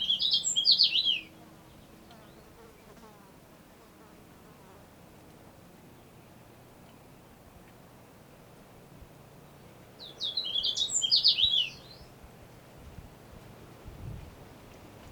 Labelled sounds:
Mangrove Warbler (Setophaga petechia)
- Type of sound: song